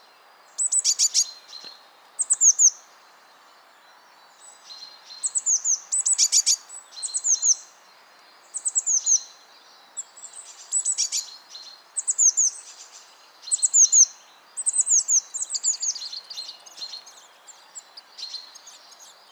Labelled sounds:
Eurasian Blue Tit (Cyanistes caeruleus)
- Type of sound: song
- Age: adult
- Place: Forest NW Eckenhagen, Germany
- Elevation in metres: 340
- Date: 2023-02-22 08:47